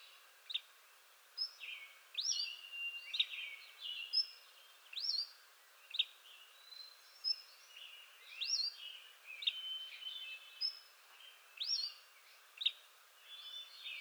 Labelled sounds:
Cordilleran Flycatcher (Empidonax occidentalis)
- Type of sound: dawn song